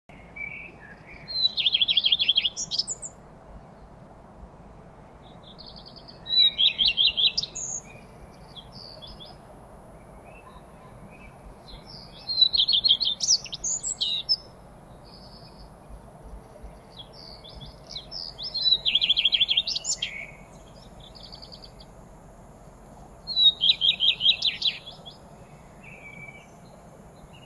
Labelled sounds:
Common Redstart (Phoenicurus phoenicurus)
- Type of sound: song
- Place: Dahme-Spreewald ( Friedrichshof), Brandenburg, Germany
- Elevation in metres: 40
- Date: 2015-04-30 04:45